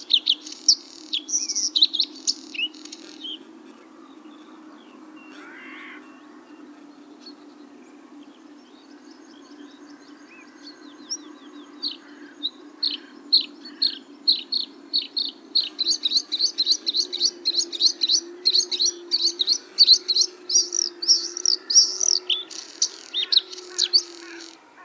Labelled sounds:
Bluethroat (Luscinia svecica)
- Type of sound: song